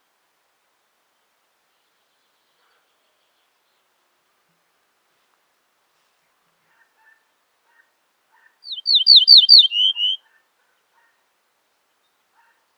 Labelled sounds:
Ortolan Bunting (Emberiza hortulana)
- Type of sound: song